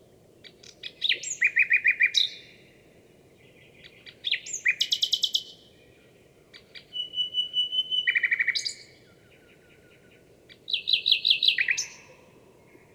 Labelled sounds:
Common Nightingale (Luscinia megarhynchos)
- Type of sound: song